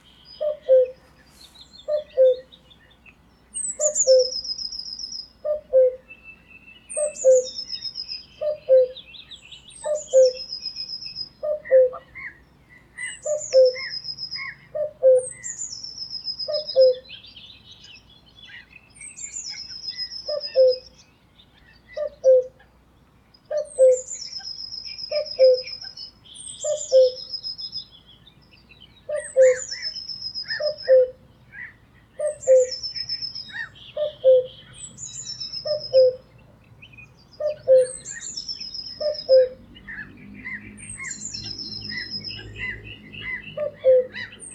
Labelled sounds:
Common Cuckoo (Cuculus canorus)
- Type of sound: song
- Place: Dahme-Spreewald (near Berlin), Berlin, Germany
- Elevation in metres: 30
- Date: 2020-05-09 10:30